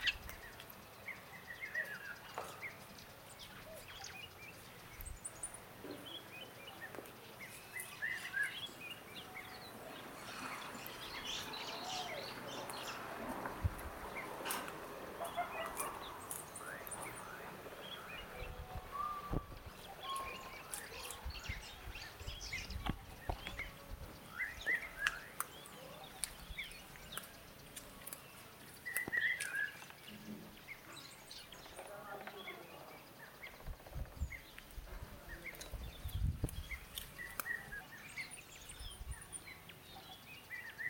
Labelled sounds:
Red-chested Cuckoo (Cuculus solitarius)
- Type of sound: call
- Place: Lake Baringo, Kenya
- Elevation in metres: 970
- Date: 2023-04-09 16:30